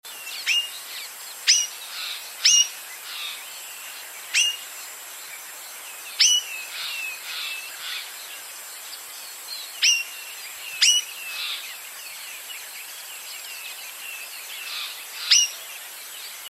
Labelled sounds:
Dark-backed Weaver (Ploceus bicolor)
- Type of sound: call
- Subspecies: stictifrons
- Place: Mkuze Game Reserve, South Africa
- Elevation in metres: 200
- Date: 2010-01-03 14:40